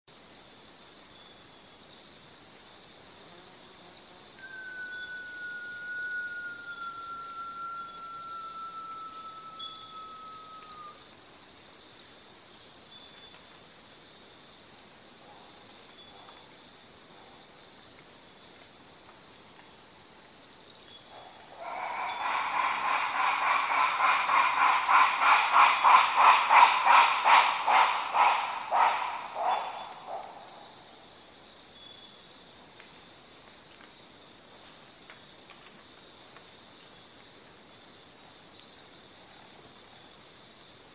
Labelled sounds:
White-winged Potoo (Nyctibius leucopterus)
- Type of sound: song
- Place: Almeirim/Pará, Brazil
- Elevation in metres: 80
- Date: 2011-08-01 19:30